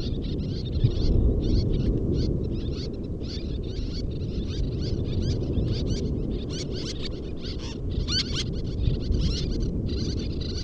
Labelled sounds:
Little Tern (Sternula albifrons)
- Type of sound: call